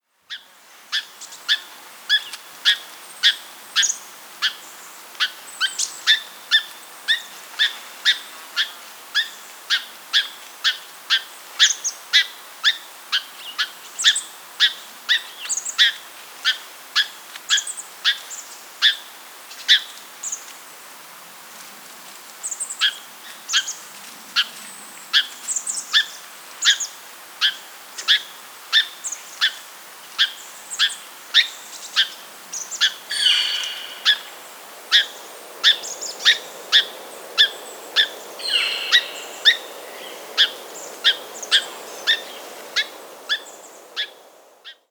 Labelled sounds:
Song Sparrow (Melospiza melodia)
- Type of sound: call
- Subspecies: morphna
- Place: Dugualla State Park, Whidbey Island, Washington, United States
- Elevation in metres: 120
- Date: 2022-09-23 13:01